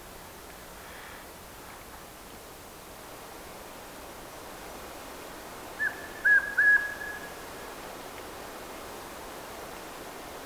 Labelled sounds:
Tawny Antpitta (Grallaria quitensis)
- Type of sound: song